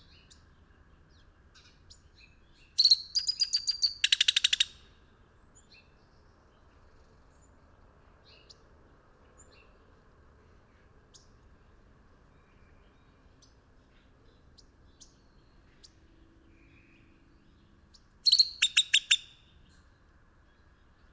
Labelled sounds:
Great-tailed Grackle (Quiscalus mexicanus)